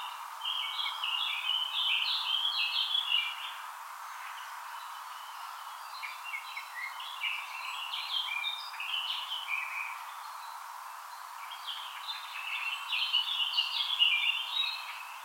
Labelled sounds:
Eurasian Blackcap (Sylvia atricapilla)
- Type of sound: song